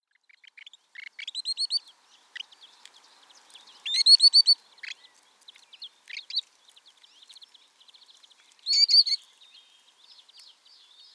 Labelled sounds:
Common Sandpiper (Actitis hypoleucos)
- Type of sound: call, flight call
- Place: Hammervatnet, Levanger, Nord-Trøndelag, Norway
- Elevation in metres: 30
- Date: 2015-05-13 11:30
- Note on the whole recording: Pair displaying